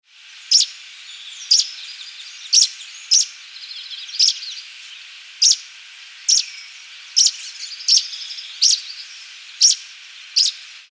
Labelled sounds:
Yungas Sparrow (Rhynchospiza dabbenei)
- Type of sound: call
- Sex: female, male
- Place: Lozano, Doctor Manuel Belgrano, Jujuy, Argentina
- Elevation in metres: 1600
- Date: 1998-12-04 09:00
- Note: Calls of one sparrow. Open dry woodland with native trees (tipa, nogal criollo, curupí, espinillo) and some thorny shrubs